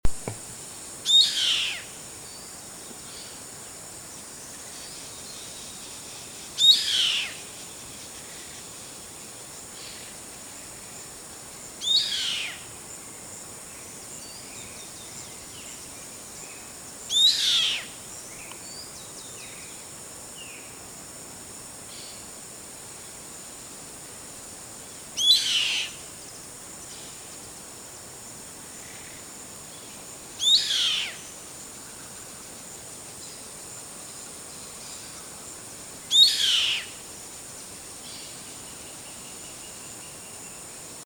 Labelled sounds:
Yellow-headed Caracara (Milvago chimachima)
- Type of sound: call
- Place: Parque Nacional Chaco, Argentina
- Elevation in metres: 80
- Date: 2015-01-03 16:30